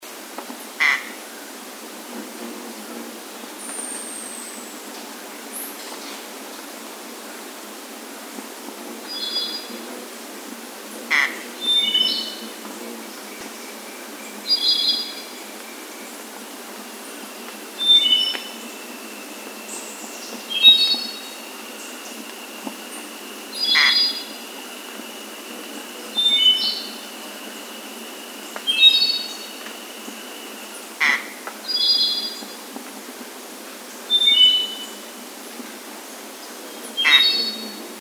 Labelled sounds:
Golden-winged Manakin (Masius chrysopterus)
- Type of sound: call
- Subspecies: coronulatus
- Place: Tandayapa Bird Lodge, Tandayapa Valley, Pichincha, Ecuador
- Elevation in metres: 1850
- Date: 2000-11-25 09:30
- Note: lekking call in background at 3.5s